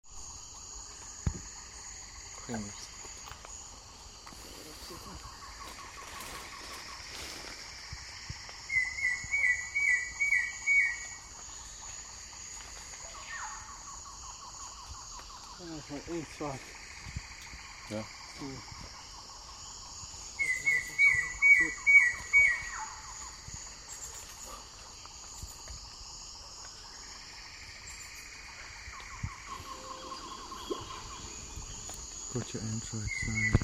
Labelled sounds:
Cocha Antshrike (Thamnophilus praecox)
- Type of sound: song
- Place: Sani lodge, Napo, Ecuador
- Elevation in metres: 200
- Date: 2006-11-28 9:00
- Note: loud song is white-shouldered antbird, Cocha Antshrike in the background